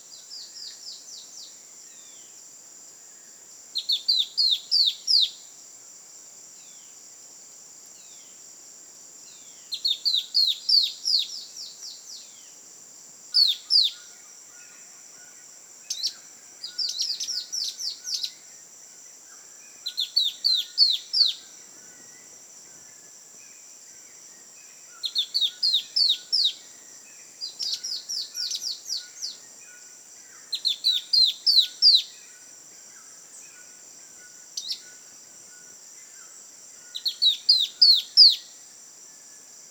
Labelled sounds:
Black-throated Antbird (Myrmophylax atrothorax)